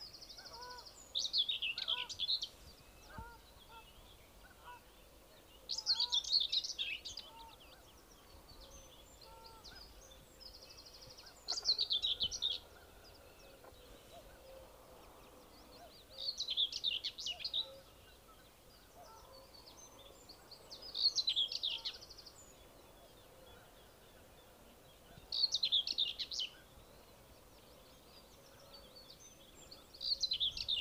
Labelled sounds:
Common Whitethroat (Curruca communis)
- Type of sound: song